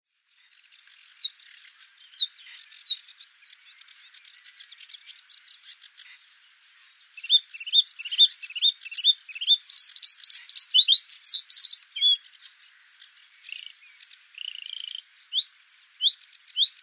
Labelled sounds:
Bluethroat (Luscinia svecica)
- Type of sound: song
- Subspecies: cyanecula
- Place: Buytenpark west, Zoetermeer, ZH, Netherlands
- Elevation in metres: 0
- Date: 2011-06-06 05:40
- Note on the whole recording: From the same recording session as XC88438. Recording distance 3-4m. Small disturbance cuts with some loss of vocalisation around 4.45 and 5.35. [52.073, 4.452]+